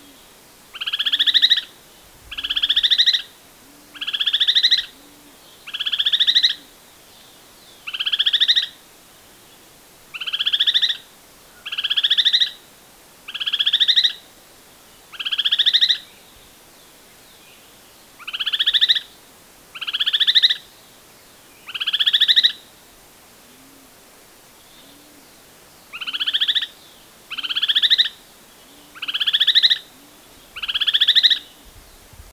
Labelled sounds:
Perija Tapaculo (Scytalopus perijanus)
- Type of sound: song